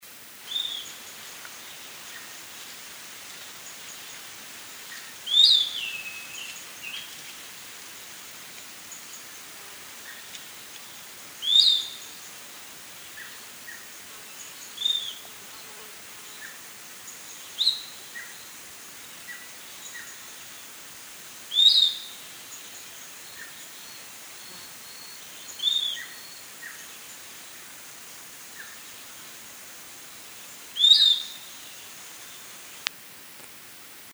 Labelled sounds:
Piratic Flycatcher (Legatus leucophaius)
- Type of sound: song
- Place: Boraceia Biological Station, SP state, Brazil
- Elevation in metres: 950
- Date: 1997-12-19 15:53
- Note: In bamboo grove